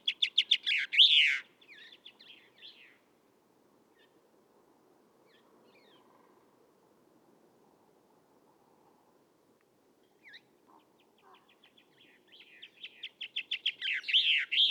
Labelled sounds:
Tenerife Blue Chaffinch (Fringilla teydea)